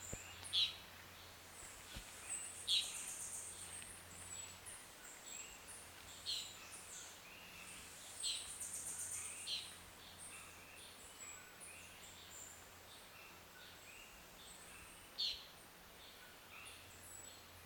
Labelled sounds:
Puerto Rican Tody (Todus mexicanus)
- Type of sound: call